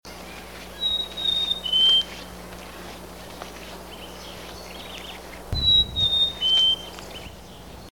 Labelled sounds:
Mountain Chickadee (Poecile gambeli)
- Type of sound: song
- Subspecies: baileyae
- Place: Paso Pichacho Campground, California, United States
- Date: 1994-04-07